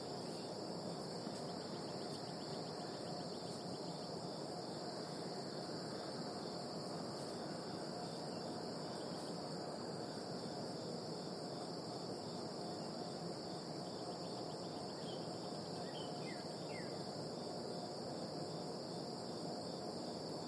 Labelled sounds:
Northern Cardinal (Cardinalis cardinalis)